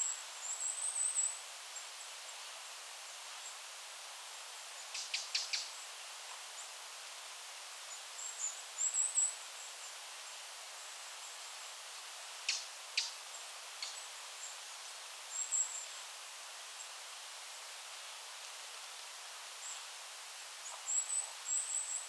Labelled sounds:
Goldcrest (Regulus regulus)